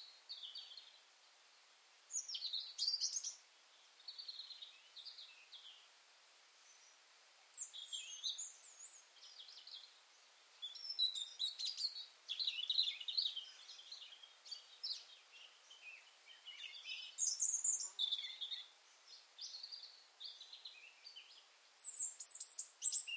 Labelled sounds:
European Robin (Erithacus rubecula)
- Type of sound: song